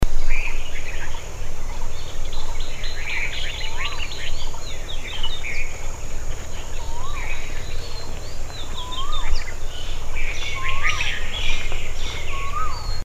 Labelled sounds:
Red-vented Bulbul (Pycnonotus cafer)
- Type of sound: flight call
- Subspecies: bengalensis
- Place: Nameri National Park, Assam, India
- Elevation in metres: 100
- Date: 2011-04-24 07:00